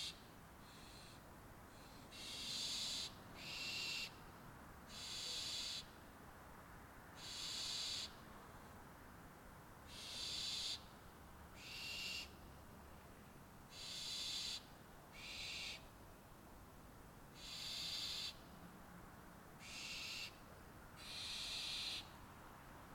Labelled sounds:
Western Barn Owl (Tyto alba)